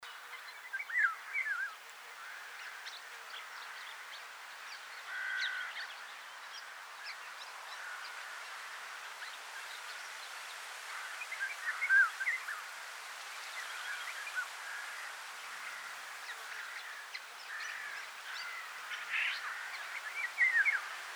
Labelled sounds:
Eurasian Golden Oriole (Oriolus oriolus)
- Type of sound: song
- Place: Muckleburgh Hill, nr Weybourne Camp, Kelling, Norfolk, England, United Kingdom
- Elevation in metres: 80
- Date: 2022-05-21 09:48
- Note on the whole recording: Seemed to be two individuals vocalising